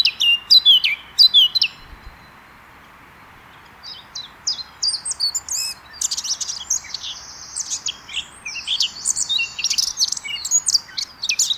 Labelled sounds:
Eurasian Blackcap (Sylvia atricapilla)
- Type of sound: song